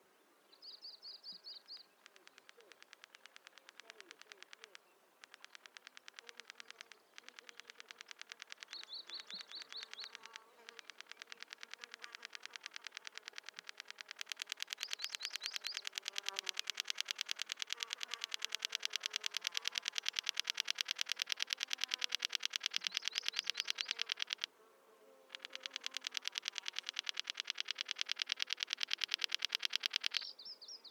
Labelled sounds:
Brown Bush Warbler (Locustella luteoventris)
- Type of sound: song
- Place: Wuyi Shan, Jiangxi, China
- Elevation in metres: 2100
- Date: 2002-06-09 07:30
- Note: Grassland with scattered small shrubs and rocks. 12dB HP 500Hz